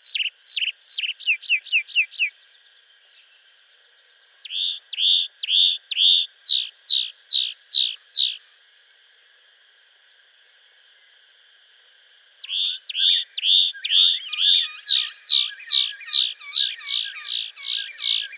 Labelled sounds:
Alpine Pipit (Anthus gutturalis)
- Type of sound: song